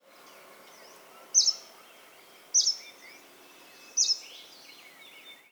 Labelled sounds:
Hume's Leaf Warbler (Phylloscopus humei)
- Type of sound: call
- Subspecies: mandellii
- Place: Floral Breeze hotel, Kanpetlet, Myanmar
- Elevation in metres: 1850
- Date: 2020-03-08 06:31
- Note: Unattended recorder on hotel balcony